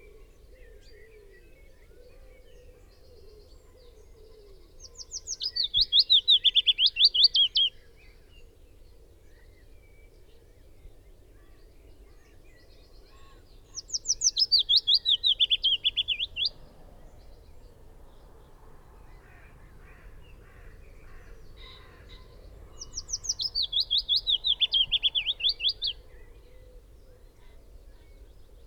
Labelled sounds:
Willow Warbler (Phylloscopus trochilus)
- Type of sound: song